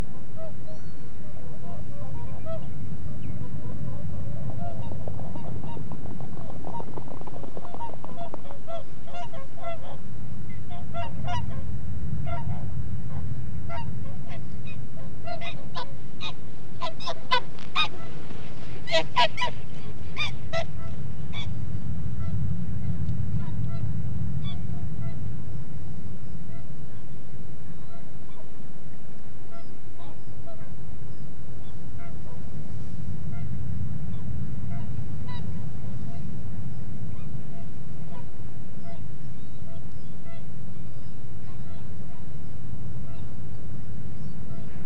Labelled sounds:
Whooper Swan (Cygnus cygnus)
- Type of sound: nocturnal flight call
- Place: Carne, Wexford, County Wexford, Ireland
- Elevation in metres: 0
- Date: 2022-11-27 02:30